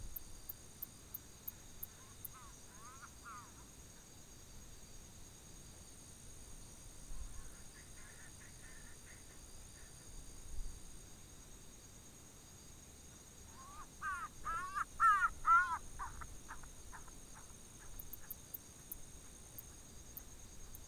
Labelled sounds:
Giant Snipe (Gallinago undulata)
- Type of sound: song
- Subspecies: undulata
- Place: Savane Maya, Tonate-Macouria, French Guiana
- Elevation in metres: 10
- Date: 2021-03-27 22:30
- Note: I record many full nights in savannah to study both nesting Snipes in French Guiana. At the end of this record, an individual emit the two main vocalizations in the same short sequence. How interpret the "ground song" compared to the "flight song"? Although, flight song display can be emit from the ground sometimes